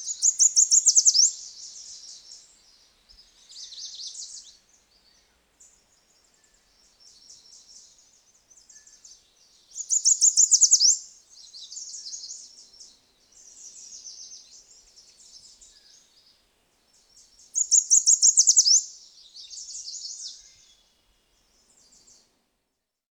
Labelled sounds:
American Yellow Warbler (Setophaga aestiva)